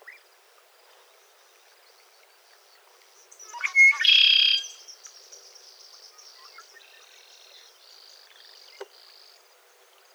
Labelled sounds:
Red-winged Blackbird (Agelaius phoeniceus)